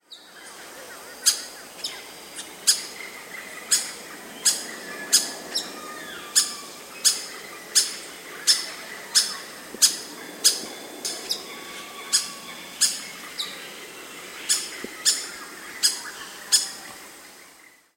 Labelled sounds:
Streaked Flycatcher (Myiodynastes maculatus)
- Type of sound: call
- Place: Matoury, La Levée, French Guiana
- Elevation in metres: 10
- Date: 2019-09-11 07:00